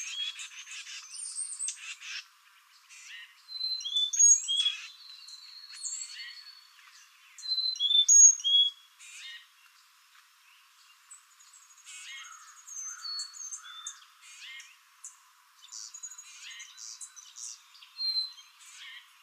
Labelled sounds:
Carolina Chickadee (Poecile carolinensis)